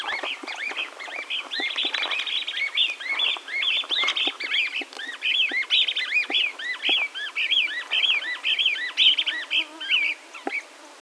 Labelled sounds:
Chapada Flycatcher (Guyramemua affine)
- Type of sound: song
- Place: nascente ribeirão Monte Santo, Rio Sono, Tocantins, Brazil
- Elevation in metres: 300
- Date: 2016-08-27 17:00